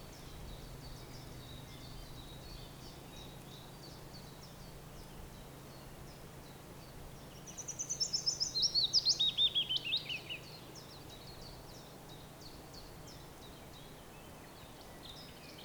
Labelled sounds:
Willow Warbler (Phylloscopus trochilus)
- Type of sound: song